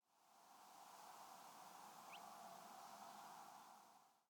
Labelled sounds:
Spotted Crake (Porzana porzana)
- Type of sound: nocturnal flight call
- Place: Panazol, Haute-Vienne, Nouvelle-Aquitaine, France
- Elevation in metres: 300
- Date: 2022-03-29 01:18